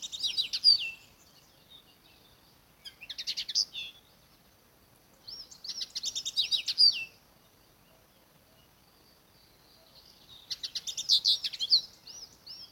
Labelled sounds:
Common Linnet (Linaria cannabina)
- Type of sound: song